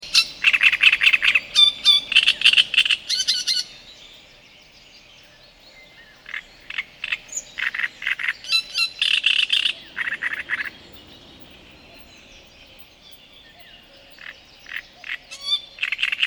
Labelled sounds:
Great Reed Warbler (Acrocephalus arundinaceus)
- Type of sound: song
- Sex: male
- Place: A small lake near Glauschnitz (Laußnitz), Königsbrücker Heide, north of Dresden, Sachsen, Germany
- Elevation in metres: 160
- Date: 2017-05-27 04:30
- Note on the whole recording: Recording not modified, Bird was near, around two to three meters sitting in the reed. Some mumbling of microphone handling